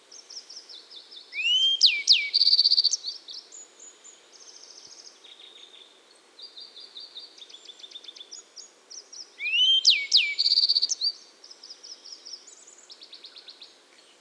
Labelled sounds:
Yellow-browed Bunting (Emberiza chrysophrys)
- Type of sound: song
- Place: Slyudyansky District, Irkutskaya oblast, Russian Federation
- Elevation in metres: 500
- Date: 2019-06-26 05:00